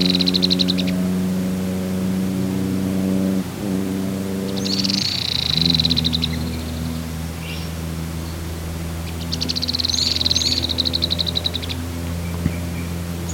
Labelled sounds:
Rusty-vented Canastero (Asthenes dorbignyi)